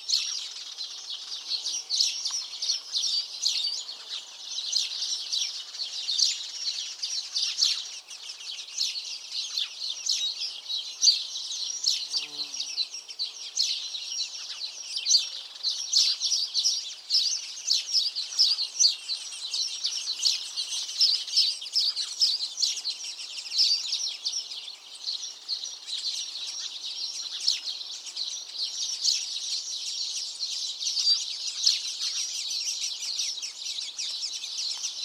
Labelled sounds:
Spanish Sparrow (Passer hispaniolensis)